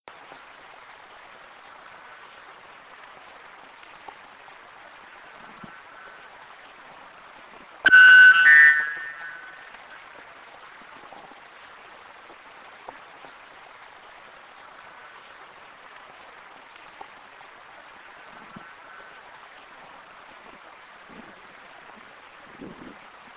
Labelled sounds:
White Bellbird (Procnias albus)
- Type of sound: song
- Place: La Escalera Road - Sierra de Imataca, Venezuela
- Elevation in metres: 850
- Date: 2008-08-08 06:00